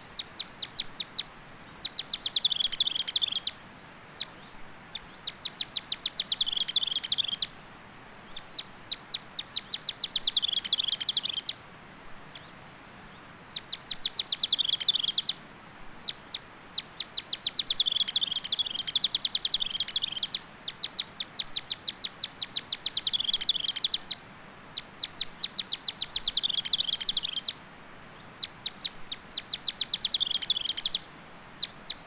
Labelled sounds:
Buff-winged Cinclodes (Cinclodes fuscus)
- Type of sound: song